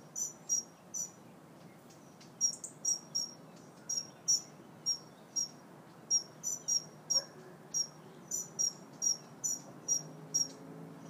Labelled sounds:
Dunnock (Prunella modularis)
- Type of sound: call